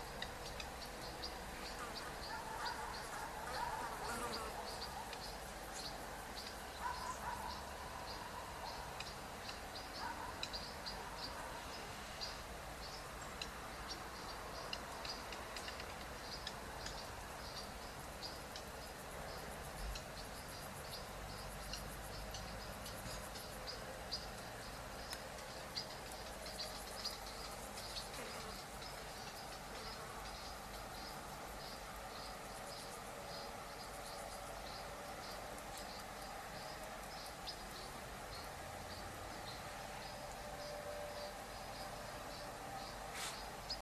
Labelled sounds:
Black Redstart (Phoenicurus ochruros)
- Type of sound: call